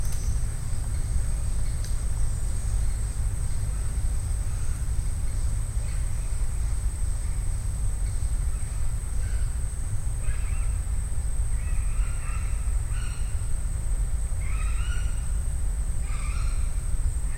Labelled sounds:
Red-bellied Macaw (Orthopsittaca manilatus)
- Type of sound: flight call
- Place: Barcarena, Barcarena, Pará, Brazil
- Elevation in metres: 10
- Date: 2015-08-10 18:00
- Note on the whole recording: in a varzea forest managed for acai palms